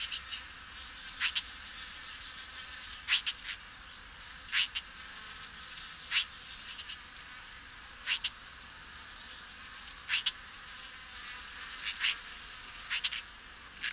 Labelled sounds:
Boucard's Wren (Campylorhynchus jocosus)